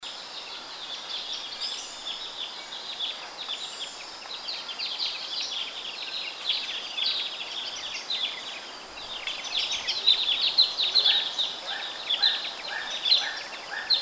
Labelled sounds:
Guadalcanal White-eye (Zosterops oblitus)
- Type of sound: call
- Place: Chupukama Ridge Guadalcanal 1320m, Solomon Islands
- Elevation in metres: 1330
- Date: 2015-09-12 12:10